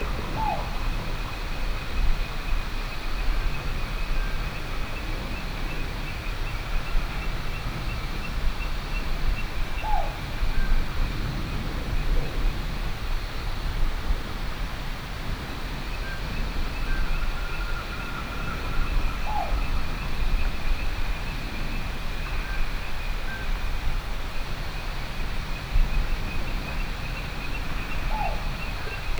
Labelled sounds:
Collared Scops Owl (Otus lettia)
- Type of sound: song
- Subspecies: glabripes
- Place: Dasyueshan road, Heping District, Taiwan
- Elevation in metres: 1500
- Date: 2015-03-30 05:00